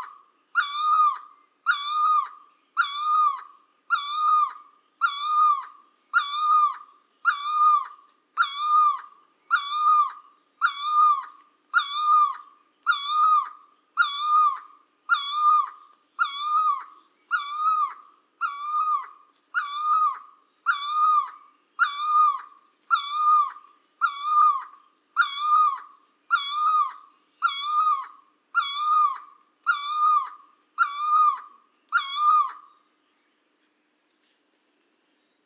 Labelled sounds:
Great Barbet (Psilopogon virens)
- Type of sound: song